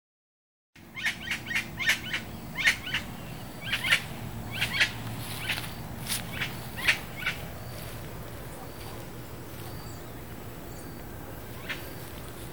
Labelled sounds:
Colombian Chachalaca (Ortalis columbiana)
- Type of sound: begging call
- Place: Girardota, Antioquia, Colombia
- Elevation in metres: 1400
- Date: 2017-06-26 07:30